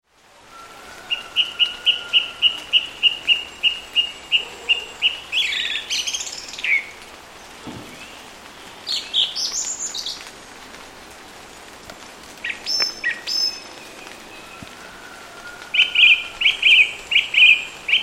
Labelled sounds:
Song Thrush (Turdus philomelos)
- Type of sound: song
- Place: Sisalde, Ames, A Coruña, Galicia, Spain
- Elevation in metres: 30
- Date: 2021-05-10 17:00